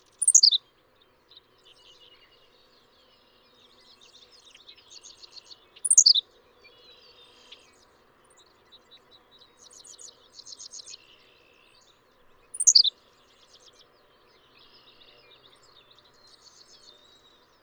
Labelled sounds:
Henslow's Sparrow (Centronyx henslowii)
- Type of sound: song